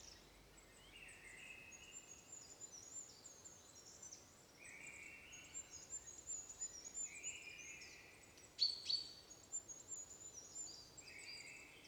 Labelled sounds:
Common Chaffinch (Fringilla coelebs)
- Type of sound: call